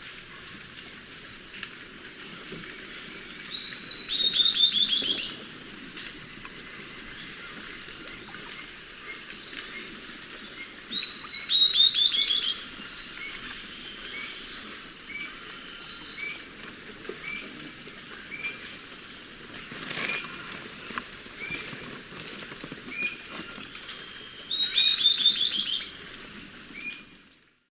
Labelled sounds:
Southern Beardless Tyrannulet (Camptostoma obsoletum)
- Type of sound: call